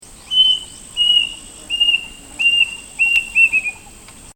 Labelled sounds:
Plaintive Cuckoo (Cacomantis merulinus)
- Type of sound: song
- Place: Cuc Phuong, Vietnam